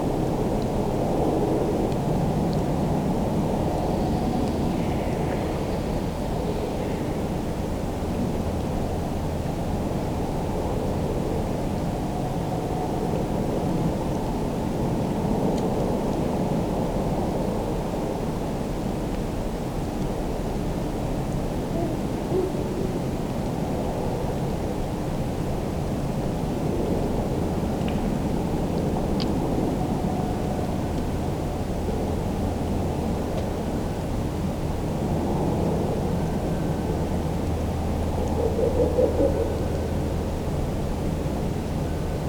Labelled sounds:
Ural Owl (Strix uralensis)
- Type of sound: alarm call